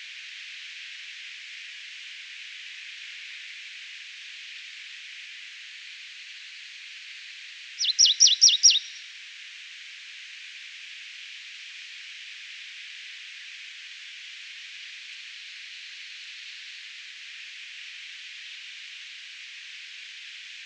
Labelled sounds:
Dusky Warbler (Phylloscopus fuscatus)
- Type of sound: song